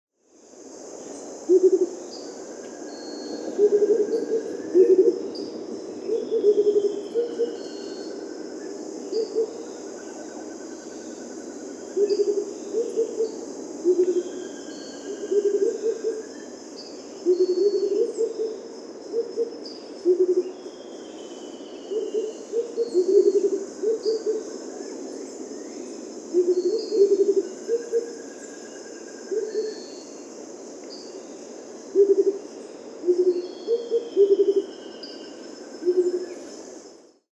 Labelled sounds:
Rufous Motmot (Baryphthengus martii)
- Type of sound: song
- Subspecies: semirufus
- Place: Two tanks road, Chiriqui Grande, Panama
- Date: 2015-03-05 05:30